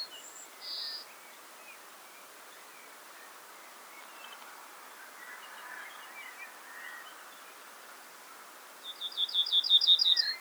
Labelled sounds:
Yellowhammer (Emberiza citrinella)
- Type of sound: song